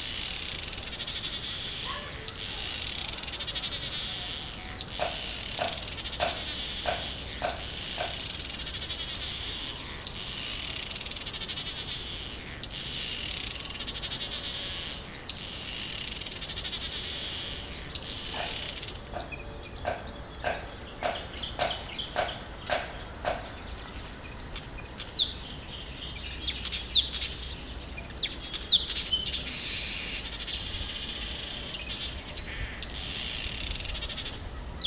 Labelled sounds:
Vitelline Masked Weaver (Ploceus vitellinus)